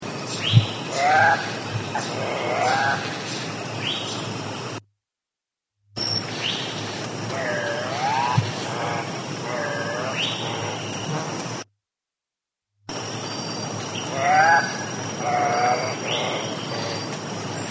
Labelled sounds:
Andean Cock-of-the-rock (Rupicola peruvianus)
- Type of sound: call
- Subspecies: saturatus
- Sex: male
- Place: Old rd Cochabamba - V. Tunari, Camp 4; Carrasco NP, Cochabamba, Bolivia
- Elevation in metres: 1000
- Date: 1996-08-23 17:37
- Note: Several males.Silences (both of 20 seconds) were removed